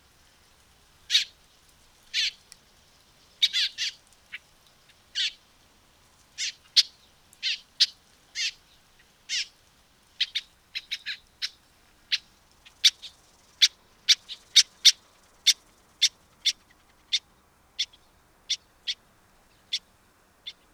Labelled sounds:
Tricolored Blackbird (Agelaius tricolor)
- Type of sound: call